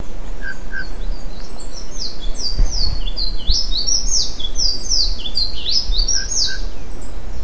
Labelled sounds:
Golden-fronted Whitestart (Myioborus ornatus)
- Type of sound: song
- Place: Finca La Labrandera, Soatá, Boyacá, Colombia
- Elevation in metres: 3000
- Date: 2019-05-04 6:51